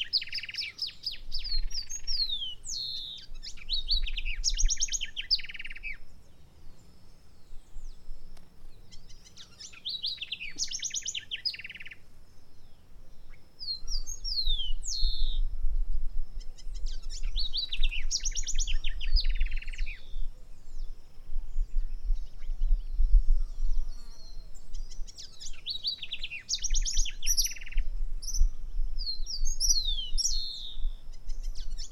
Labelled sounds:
House Wren (Troglodytes aedon)
- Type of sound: song